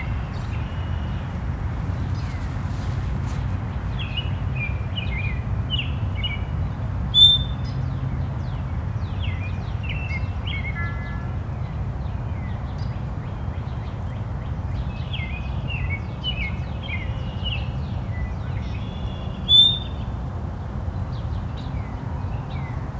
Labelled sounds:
Eastern Towhee (Pipilo erythrophthalmus)
- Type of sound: call